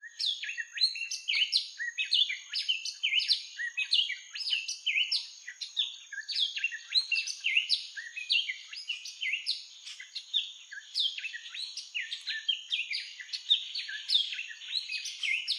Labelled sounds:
Annam Limestone Babbler (Gypsophila annamensis)
- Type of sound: call, song
- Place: Phahom slope forest, Vientiane Province, Laos
- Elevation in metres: 900
- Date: 2022-04-17 09:00
- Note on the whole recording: Song burst (missed out on first few notes) then a series of calls